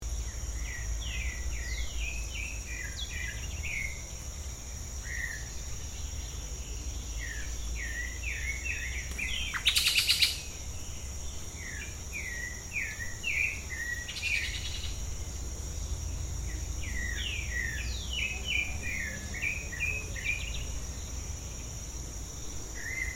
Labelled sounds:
Pale-breasted Thrush (Turdus leucomelas)
- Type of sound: song
- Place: Guaduas, Guaduas, Cundinamarca, Colombia
- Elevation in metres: 1000
- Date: 2017-04-10 08:30
- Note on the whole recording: Beautiful song of one male recorded while I mist netted birds into a bamboo stand surrounded by a pasture. I consider that the recording distance was 5 meters. This is the first cut. One complete cut can be listen in the macaulay library